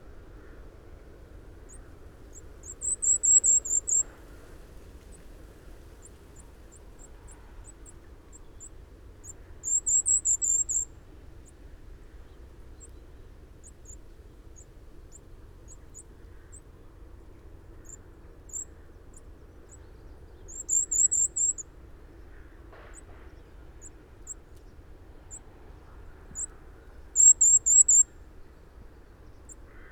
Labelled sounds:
Goldcrest (Regulus regulus)
- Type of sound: call
- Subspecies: regulus
- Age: adult
- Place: Ryedale District, (near Helperthorpe), North Yorkshire, England, United Kingdom
- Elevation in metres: 80
- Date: 2019-10-09 08:18
- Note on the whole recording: Goldcrest call ... parabolic ... not filtered ... background noise